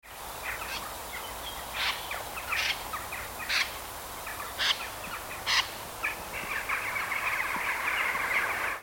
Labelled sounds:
Common Snipe (Gallinago gallinago)
- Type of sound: call
- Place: Send, Surrey, England, United Kingdom
- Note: Calls of several birds leaving the edges of a small lake at dusk